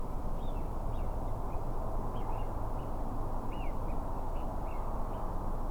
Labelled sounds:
Eurasian Wigeon (Mareca penelope)
- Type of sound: nocturnal flight call
- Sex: female, male
- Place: Great Britain (near Huddersfield), West Yorkshire, England, United Kingdom
- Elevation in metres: 150
- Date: 2021-03-21 20:26